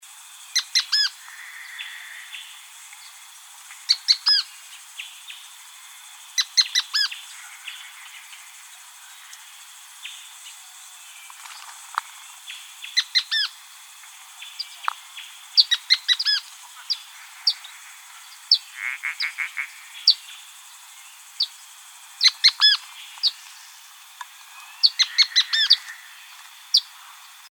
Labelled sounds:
Rusty-headed Spinetail (Synallaxis fuscorufa)
- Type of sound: song
- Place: RNA El Dorado, Sierra de Santa Marta, Magdalena, Colombia
- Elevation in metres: 1950
- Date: 2007-02-09 18:06